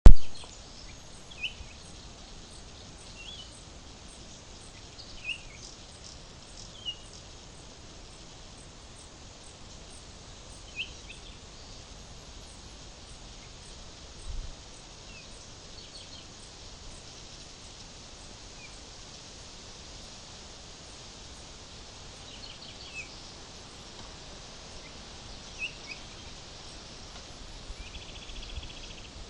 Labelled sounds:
Yellow Oriole (Icterus nigrogularis)
- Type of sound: song
- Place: Hacienda Guáquira, San Felipe, Yaracuy, Venezuela
- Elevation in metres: 130
- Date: 2016-01-30 15:44
- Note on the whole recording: Cercas vivas, altura media del árbol, quieto, adulto, día soleado